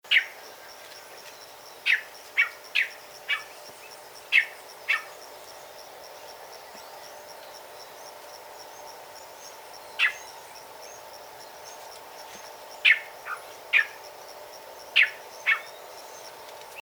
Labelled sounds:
Yellow-tailed Oriole (Icterus mesomelas)
- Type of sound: call
- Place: Colibri Trail, Rio Ayampe Reserve, Manabí Province, Ecuador
- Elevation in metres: 30
- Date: 2017-12-08 16:00
- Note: From mid story of dry forest about 15ft away